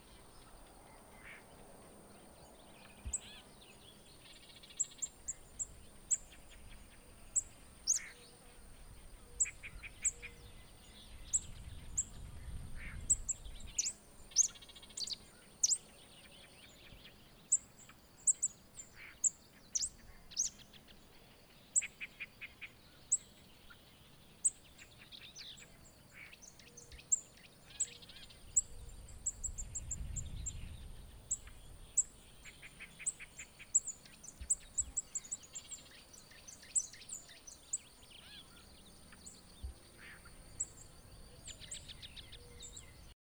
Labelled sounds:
Botteri's Sparrow (Peucaea botterii)
- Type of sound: song